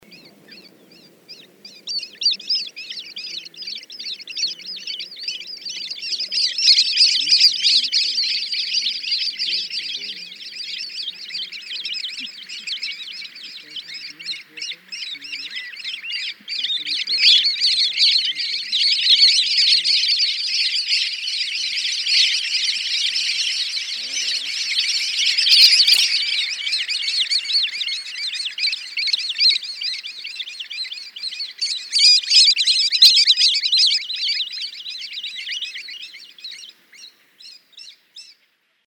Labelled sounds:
Biscutate Swift (Streptoprocne biscutata)
- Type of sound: call, song in flight
- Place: Serra da Capivara National Park, state of Piauí, Brazil
- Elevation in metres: 465
- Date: 2003-07-16 17:06
- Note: Baixão das Andorinhas. Rim of a rocky canyon in caatinga. Same flock of 20-30 birds recorded in XC232801, circling